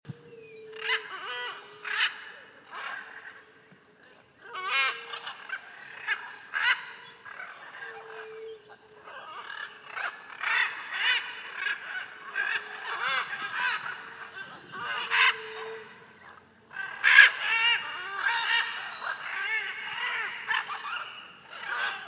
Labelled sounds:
Military Macaw (Ara militaris)
- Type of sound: call
- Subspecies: mexicanus
- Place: Panuco Road, Sinaloa, Mexico
- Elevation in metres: 600
- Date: 2019-04-19 07:19
- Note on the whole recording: about 15 birds in 2s, 3s, and 4s, back and forth, perched and in flight; especially nice sections at the start to 1:12, 5:27 to 6:25, 9:58 to 10:30, 10:52 to 14:12; interval shortened at 16:56; or A. m. sheffleri